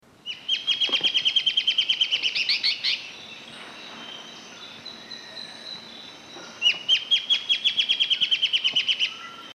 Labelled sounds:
Black-chinned Antbird (Hypocnemoides melanopogon)
- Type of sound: song
- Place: Explornapo Lodge, Napo River, Loreto, Peru
- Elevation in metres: 120
- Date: 2004-08-11